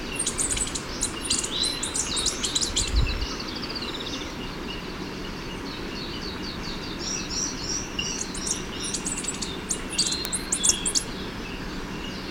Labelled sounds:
Lacrimose Mountain Tanager (Anisognathus lacrymosus)
- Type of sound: song